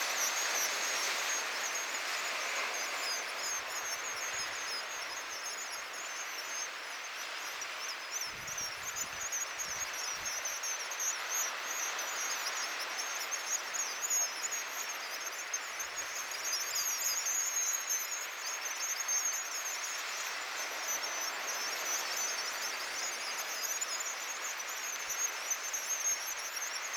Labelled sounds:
Black Guillemot (Cepphus grylle)
- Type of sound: song